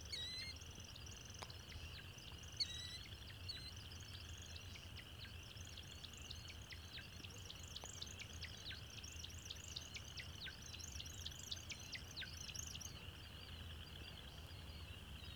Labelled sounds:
American Woodcock (Scolopax minor)
- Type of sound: call